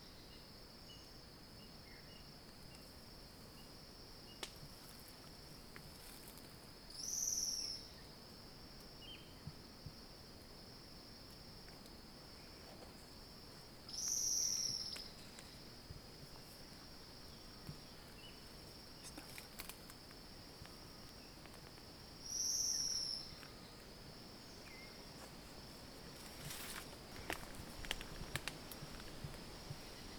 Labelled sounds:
Melanesian Thicketbird (Cincloramphus whitneyi)
- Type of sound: song